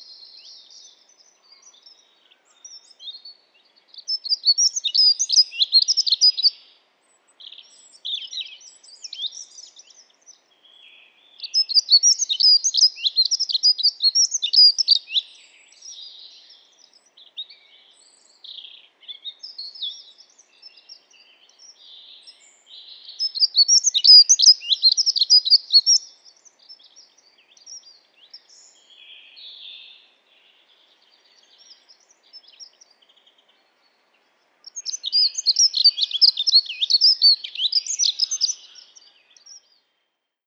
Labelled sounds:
Dunnock (Prunella modularis)
- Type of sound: song